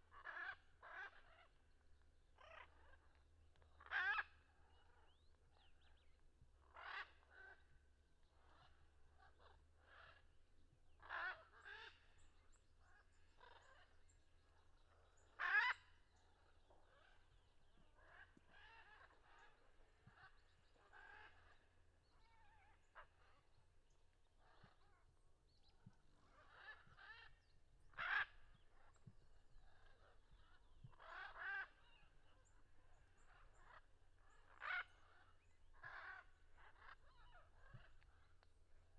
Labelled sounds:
Military Macaw (Ara militaris)